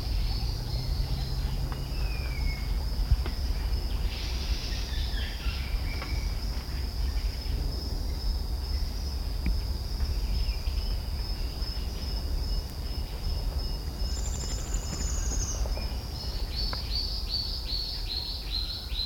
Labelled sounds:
Rufous-backed Stipplethroat (Epinecrophylla haematonota)